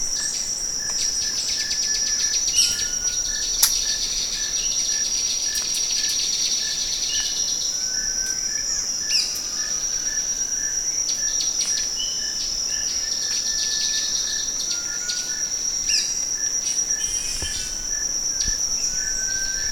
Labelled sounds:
Cassin's Malimbe (Malimbus cassini)
- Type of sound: call
- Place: Djomo, Bayanga, Sangha-Mbare, Central African Republic
- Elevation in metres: 380
- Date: 2021-02-14 07:00